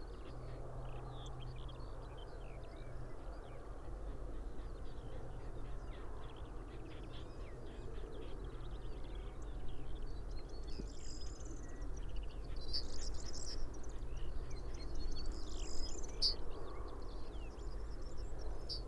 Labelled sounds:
Corn Bunting (Emberiza calandra)